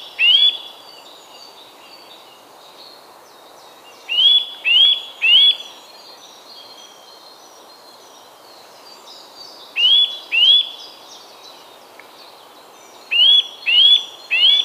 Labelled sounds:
Eurasian Nuthatch (Sitta europaea)
- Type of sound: song